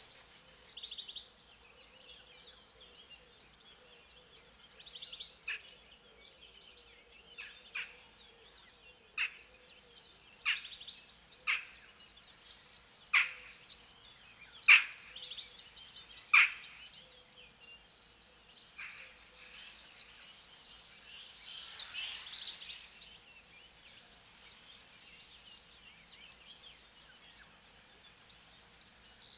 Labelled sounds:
Common Swift (Apus apus)
- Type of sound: flight call